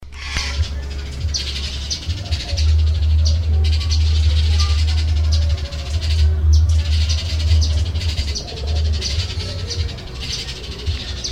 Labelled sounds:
Baltimore Oriole (Icterus galbula)
- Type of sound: alarm call
- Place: San Salvador, El Salvador
- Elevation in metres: 750
- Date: 2013-02-22 14:00